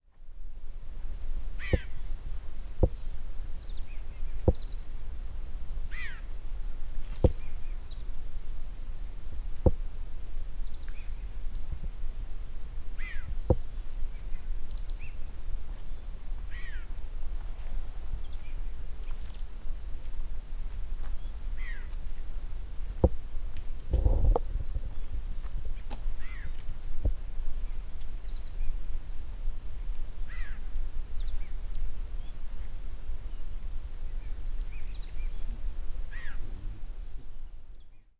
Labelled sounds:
Little Rock Thrush (Monticola rufocinereus)
- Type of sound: call
- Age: adult
- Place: Raidah Sanctuary, Abha, Aseer Province, Saudi Arabia
- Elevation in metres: 2500
- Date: 2022-03-28 08:30
- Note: Growling calls of bird perched prominently on sunny slope in cool morning